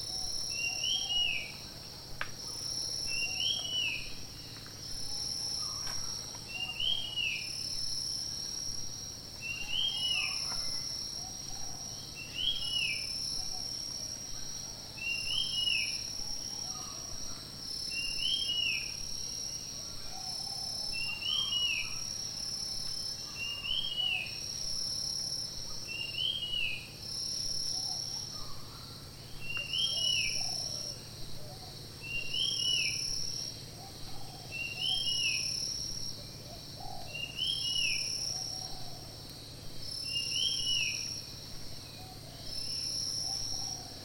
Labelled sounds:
Puff-throated Babbler (Pellorneum ruficeps)
- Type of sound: song